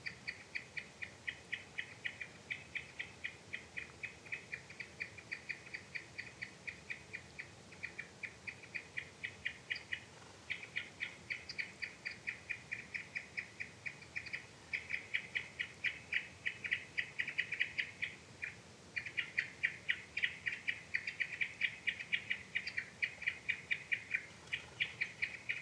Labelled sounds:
Parrot Crossbill (Loxia pytyopsittacus)